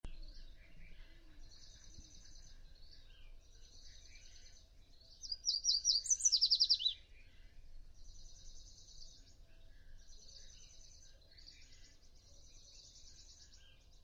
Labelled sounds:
American Yellow Warbler (Setophaga aestiva)
- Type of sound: song
- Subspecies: dugesi
- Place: Isla de las aves, Atlacomulco, Estado de México, Mexico
- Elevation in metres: 2700
- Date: 2017-06-23 06:30